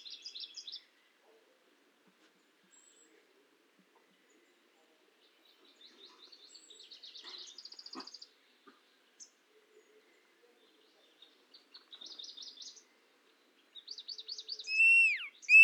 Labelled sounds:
Chinese Babax (Pterorhinus lanceolatus)
- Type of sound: song